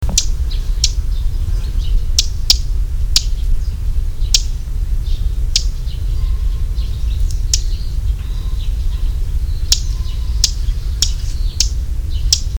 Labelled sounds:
Dusky Warbler (Phylloscopus fuscatus)
- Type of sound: call
- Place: Happy Island, Hebei, China
- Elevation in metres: 10